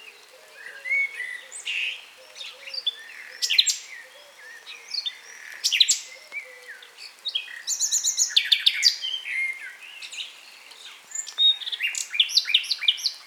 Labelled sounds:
Common Nightingale (Luscinia megarhynchos)
- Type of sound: song